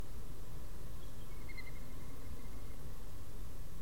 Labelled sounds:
Little Grebe (Tachybaptus ruficollis)
- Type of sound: flight call, nocturnal flight call
- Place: Great Britain (near Hunmanby), North Yorkshire, England, United Kingdom
- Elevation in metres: 60
- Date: 2020-05-21 22:25